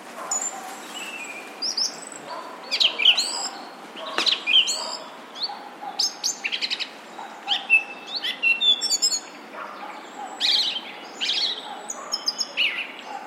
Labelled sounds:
Song Thrush (Turdus philomelos)
- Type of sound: song